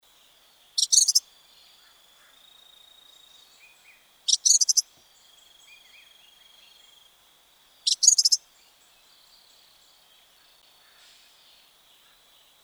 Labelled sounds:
African Dusky Flycatcher (Muscicapa adusta)
- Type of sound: song
- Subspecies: fuscula
- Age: adult
- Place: St Lucia Park (near Ophansi), North Uthungulu, KwaZulu-Natal, South Africa
- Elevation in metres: 50
- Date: 1963-12-28 08:30